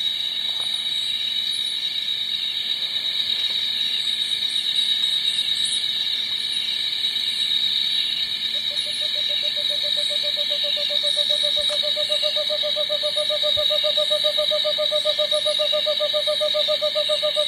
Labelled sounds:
Cinnamon Screech Owl (Megascops petersoni)
- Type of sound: song